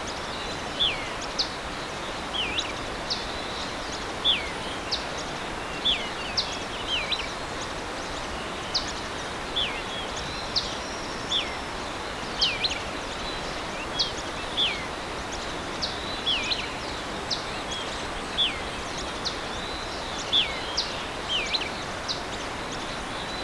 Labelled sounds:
Euler's Flycatcher (Lathrotriccus euleri)
- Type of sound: dawnsong